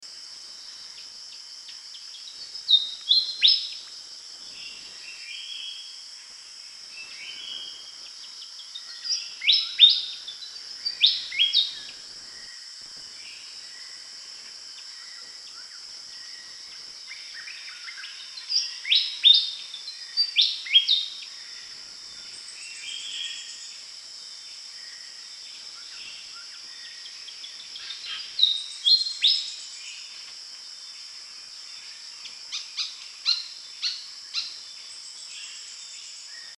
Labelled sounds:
Malaysian Pied Fantail (Rhipidura javanica)
- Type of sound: song
- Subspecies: longicauda
- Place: Way Kambas NP, Lampung, Sumatra, Indonesia
- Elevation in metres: 30
- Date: 2016-07-12 07:03
- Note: Probably same bird as XC409378